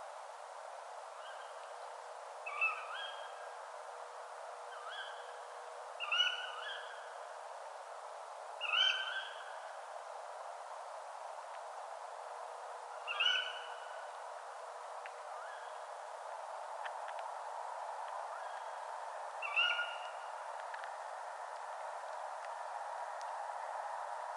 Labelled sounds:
Tawny Owl (Strix aluco)
- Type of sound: call